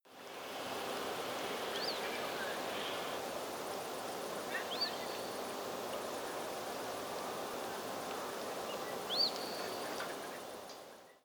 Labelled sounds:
Caspian Tern (Hydroprogne caspia)
- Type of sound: nocturnal flight call
- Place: Tarnos, Landes, Nouvelle-Aquitaine, France
- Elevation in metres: 40
- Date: 2021-09-11 02:05
- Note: Juvenile calls like here : XC630523 or XC390778